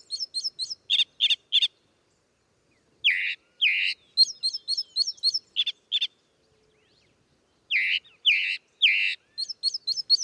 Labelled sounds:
Chalk-browed Mockingbird (Mimus saturninus)
- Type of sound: song